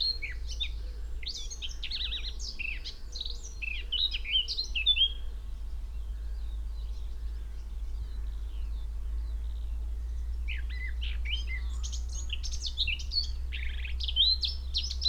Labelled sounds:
Eurasian Blackcap (Sylvia atricapilla)
- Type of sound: song